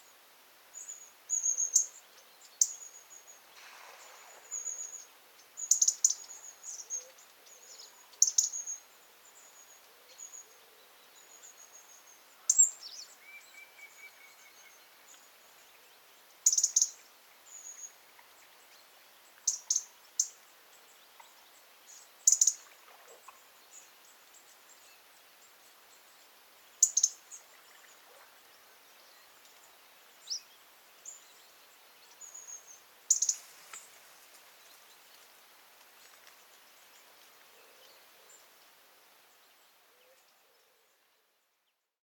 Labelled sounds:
European Robin (Erithacus rubecula)
- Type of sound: call